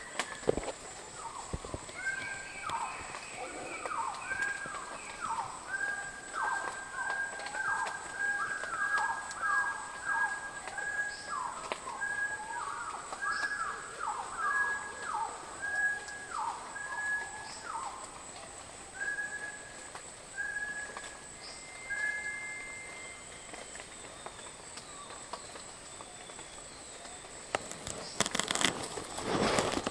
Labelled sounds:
Raggiana Bird-of-paradise (Paradisaea raggiana)
- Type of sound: call